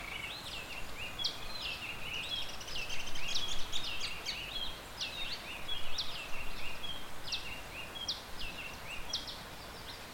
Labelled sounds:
Grey-breasted Wood Wren (Henicorhina leucophrys)
- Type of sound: song
- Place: Reserva Guaquira, Vereda Pueblo Nuevo, Ubaque, Cundinamarca, Colombia
- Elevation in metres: 2800
- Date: 2017-03-19 06:00
- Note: One individual heard at forest edge in riparian vegetation near a large flock of high andean forest. it was part of a dawn chorus. Recording distance was 15 meters. I used microphone